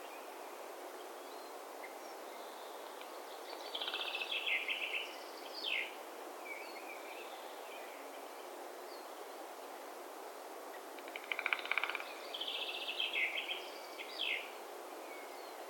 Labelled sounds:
Great Spotted Woodpecker (Dendrocopos major)